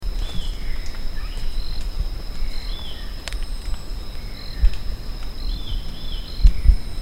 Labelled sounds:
Orange-bellied Euphonia (Euphonia xanthogaster)
- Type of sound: song
- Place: Estação Veracruz, Porto Seguro, BA, Brazil
- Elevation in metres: 70
- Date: 2011-11-02 06:30
- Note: FNJV 29745 - Casa da Floresta